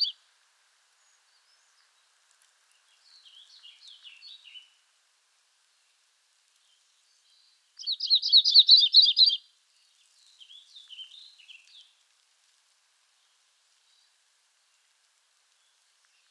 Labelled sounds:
Audubon's Warbler (Setophaga auduboni)
- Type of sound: song